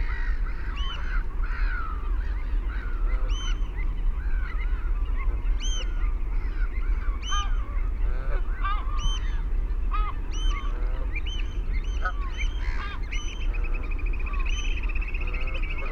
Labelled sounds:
Canada Goose (Branta canadensis)
- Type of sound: call